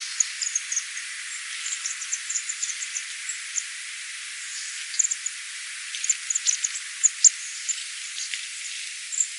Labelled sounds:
Marsh Tit (Poecile palustris)
- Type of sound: call
- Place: Augsburg, Siebentischwald, east of past Behringer Hof, Germany
- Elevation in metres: 500
- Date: 2013-11-16 08:30
- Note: in mixed forest - soft calls of two birds together (probably pair) during feeding -- contact call(?) - it is same pair as XC154535...probably same pair as XC154536 --- and probably same pair in summertime XC140276